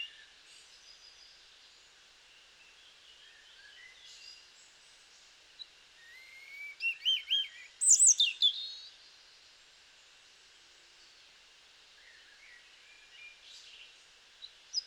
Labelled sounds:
European Robin (Erithacus rubecula)
- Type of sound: song